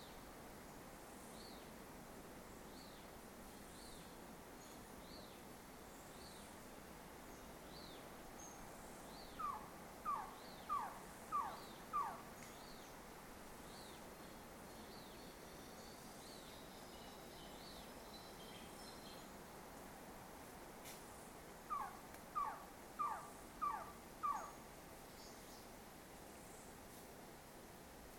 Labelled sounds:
Mountain Trogon (Trogon mexicanus)
- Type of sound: song